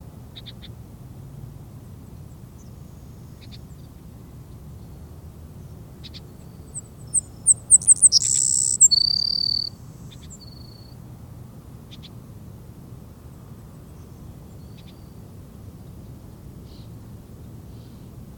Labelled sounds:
Savannah Sparrow (Passerculus sandwichensis)
- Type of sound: song
- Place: Ottawa, Ottawa Division, Ontario, Canada
- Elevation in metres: 80
- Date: 2016-07-16 05:30
- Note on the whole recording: Singing from a page wire fence near cornfields at the Central Experimental Farm. Recorded using a homemade parabolic microphone